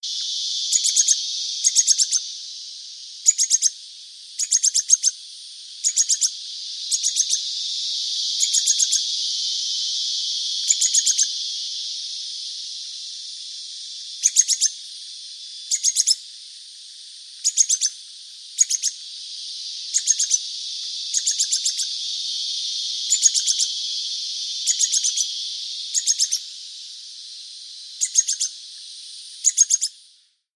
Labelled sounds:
Red-faced Spinetail (Cranioleuca erythrops)
- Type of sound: call
- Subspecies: erythrops
- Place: Reserva Mangaloma, Pichincha, Ecuador
- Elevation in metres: 850
- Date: 2015-03-14 06:30
- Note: agitated call